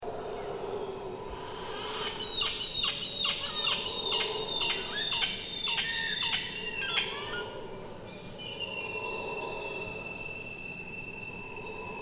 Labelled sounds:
Red-fan Parrot (Deroptyus accipitrinus)
- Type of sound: call, song
- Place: Saracá Taquera National Forest, State of Pará, Brazil
- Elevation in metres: 170
- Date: 2020-11-01 11:00